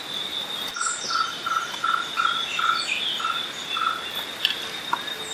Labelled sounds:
Surucua Trogon (Trogon surrucura)
- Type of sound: call
- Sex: male
- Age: adult
- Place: Silvânia, Goiás, Floresta Nacional de Silvânia., Brazil
- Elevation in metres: 950
- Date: 2022-03-11 7:01